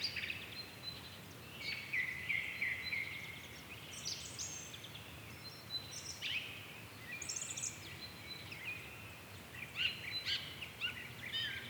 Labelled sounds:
Song Thrush (Turdus philomelos)
- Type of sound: song